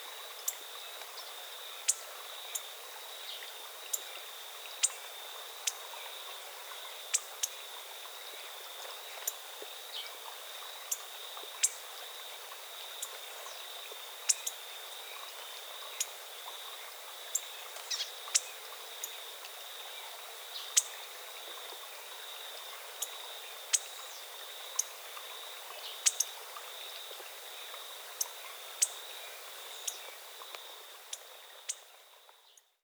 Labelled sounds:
Black-faced Tanager (Schistochlamys melanopis)
- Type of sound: call